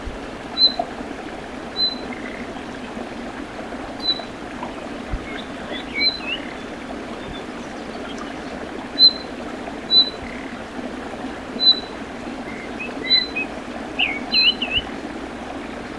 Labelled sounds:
Common Nightingale (Luscinia megarhynchos)
- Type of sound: call
- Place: Üçpınar Köyü, Lapseki, Çanakkale, Turkey
- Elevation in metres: 550
- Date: 2018-03-30 10:30